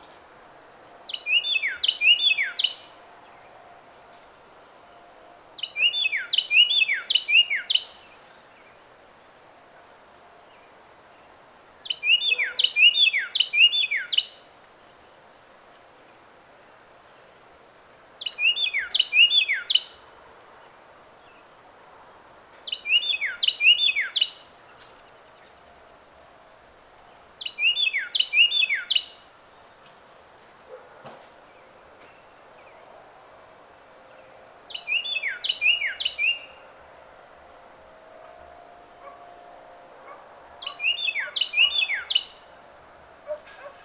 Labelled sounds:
Carolina Wren (Thryothorus ludovicianus)
- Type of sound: song